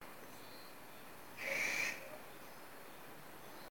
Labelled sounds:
American Barn Owl (Tyto furcata)
- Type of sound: flight call
- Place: Santa Ana, Santa Ana., El Salvador
- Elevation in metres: 750
- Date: 2016-05-09 22:30